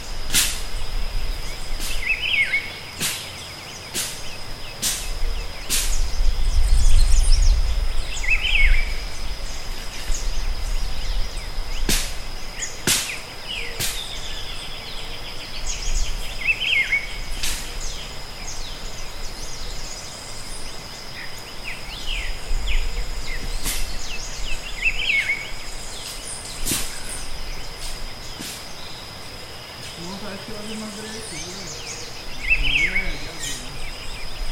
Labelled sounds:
Rufous-browed Peppershrike (Cyclarhis gujanensis)
- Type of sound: song
- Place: Guaduas, Cundinamarca, Colombia
- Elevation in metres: 1200
- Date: 2017-02-12 09:30
- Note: One male seen and heard on forest interior at canopy of older secondary forest. Probably same male heard in the other recordings of this day at morning. Recording distance was 10 meters. The cut was slightly amplified ( 1 db)